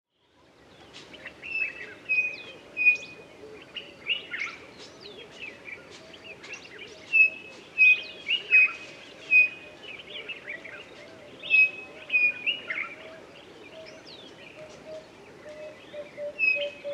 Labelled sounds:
Chinspot Batis (Batis molitor)
- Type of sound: song
- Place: Makhado Local Municipality (near Louis Trichardt), Vhembe District Municipality, Limpopo, South Africa
- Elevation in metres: 1100
- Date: 2023-09-02 08:00